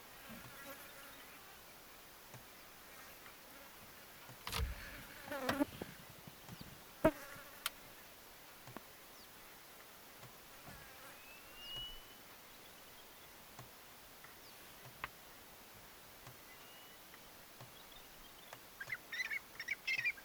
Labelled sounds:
Orange River Francolin (Scleroptila gutturalis)
- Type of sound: call